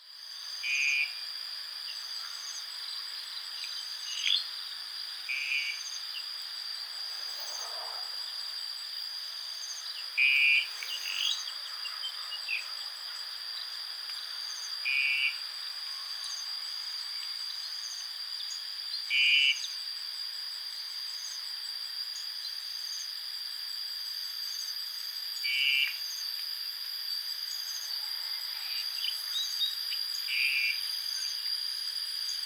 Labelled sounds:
Black-collared Starling (Gracupica nigricollis)
- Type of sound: call
- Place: Phou Phanang (Tun Wealth), Vientiane Prefecture, Laos
- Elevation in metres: 180
- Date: 2020-05-08 08:30